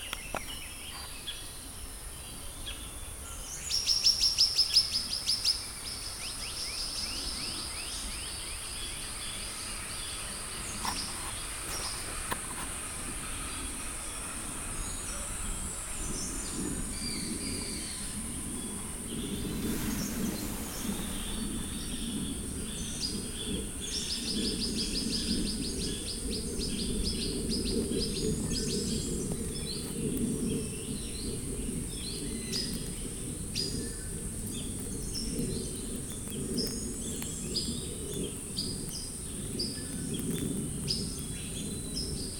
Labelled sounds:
Javan Bulbul (Ixos virescens)
- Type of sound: call
- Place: Mt Ijen East Java, Indonesia
- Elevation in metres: 1400
- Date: 2017-09-07 06:30